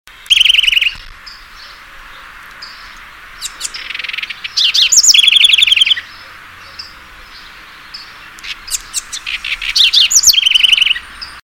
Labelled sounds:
House Wren (Troglodytes aedon)
- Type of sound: song
- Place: Paraguay Encarnacion, Paraguay
- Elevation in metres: 0
- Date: 2007-08-18 6:30